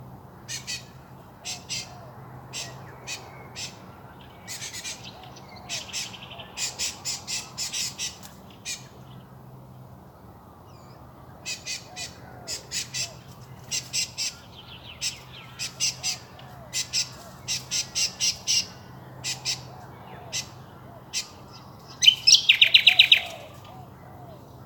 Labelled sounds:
Brown Honeyeater (Lichmera indistincta)
- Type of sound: call, song
- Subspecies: ocularis
- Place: Aspley, Brisbane City, Queensland, Australia
- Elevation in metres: 30
- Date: 2020-07-05 07:10